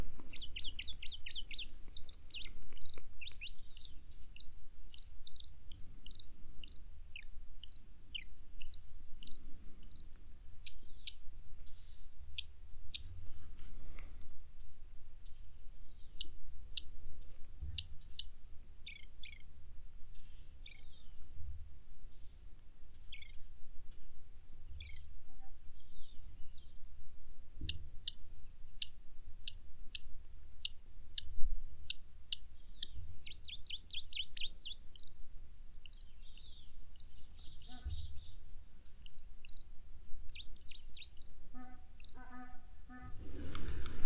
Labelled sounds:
Dusky Warbler (Phylloscopus fuscatus)
- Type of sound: song, subsong
- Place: Lamaiin Hiid, Saixan-Ovoo, Dundgovi, Mongolia
- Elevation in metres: 1300
- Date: 2023-05-26 06:53